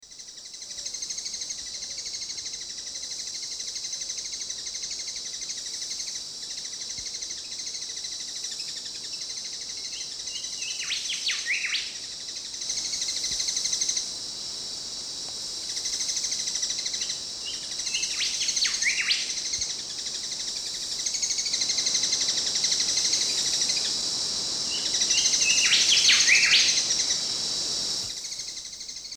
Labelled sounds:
Cardinal Myzomela (Myzomela cardinalis)
- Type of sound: call
- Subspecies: sanctaecrucis
- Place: Lavaka, Vanikoro, Solomon Islands
- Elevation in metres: 20